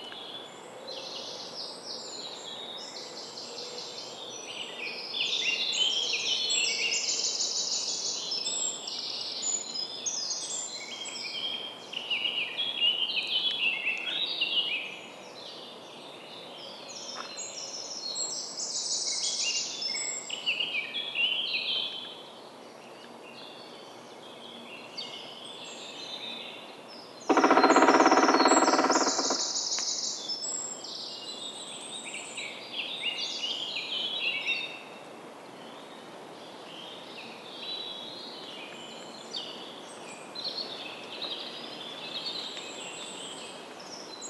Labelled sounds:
Black Woodpecker (Dryocopus martius)
- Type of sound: drumming